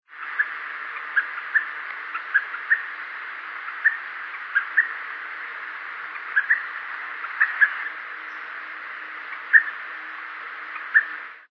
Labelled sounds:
Shear-tailed Grey Tyrant (Muscipipra vetula)
- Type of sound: song
- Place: PN Itatiaia-Casa das Pedras, Rio de Janeiro, Brazil
- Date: 2004-02-20